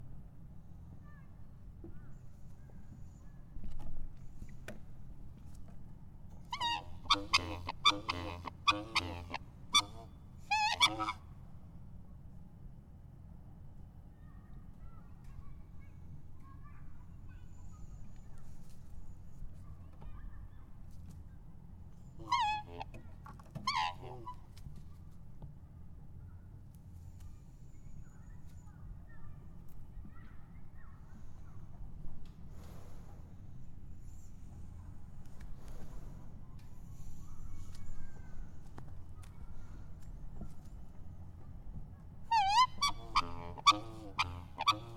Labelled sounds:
Black Swan (Cygnus atratus)
- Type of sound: call
- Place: Dongtan Nature Reserve, Chongming Island, Shanghai, China
- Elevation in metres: 0
- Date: 2023-12-28 19:57
- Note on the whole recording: 靠近后有扇翅防御行为。